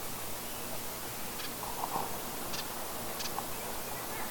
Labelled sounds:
Ruby-crowned Kinglet (Corthylio calendula)
- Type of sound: call
- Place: Michigan, Dearborn, United States
- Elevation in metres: 180
- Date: 1994-04-21